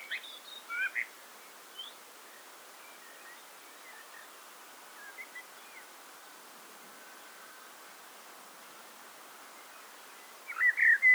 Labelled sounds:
Common Blackbird (Turdus merula)
- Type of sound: song